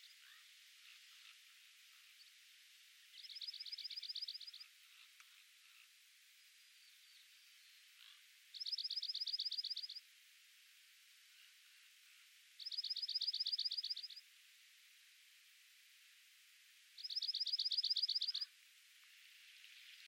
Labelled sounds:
Dark-eyed Junco (Junco hyemalis)
- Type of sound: song